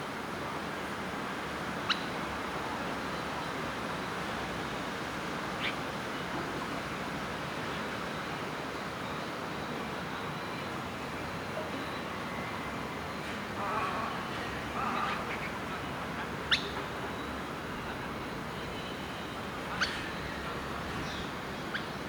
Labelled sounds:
White-breasted Waterhen (Amaurornis phoenicurus)
- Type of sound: call
- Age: adult
- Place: Taiwan (near Taipei), Taipei City, Taiwan
- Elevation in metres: 0
- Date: 2021-04-09 14:45
- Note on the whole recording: A one-noted call (1,000-8,000Hz) given by an adult while it forages in the middle of a pond which is quite open view - not a every day view of this species